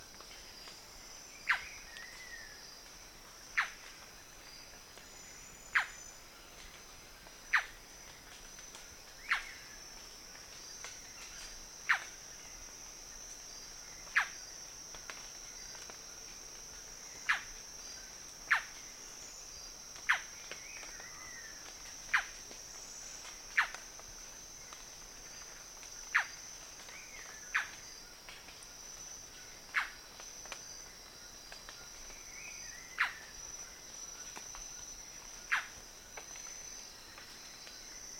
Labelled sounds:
Chestnut-crowned Foliage-gleaner (Automolus rufipileatus)
- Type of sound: call, song
- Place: Canaã dos Carajás, State of Pará, Brazil
- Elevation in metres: 550
- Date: 2023-04-10 06:30